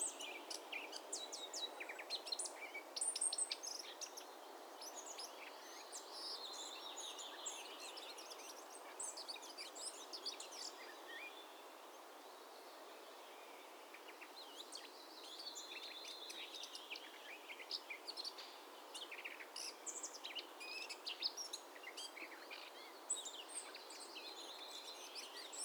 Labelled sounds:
Eurasian Blackcap (Sylvia atricapilla)